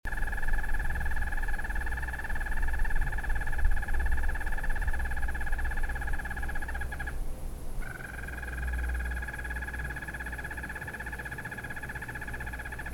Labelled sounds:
Ash-colored Tapaculo (Myornis senilis)
- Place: La Cristalina, Colombia
- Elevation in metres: 3300
- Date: 2002-02-19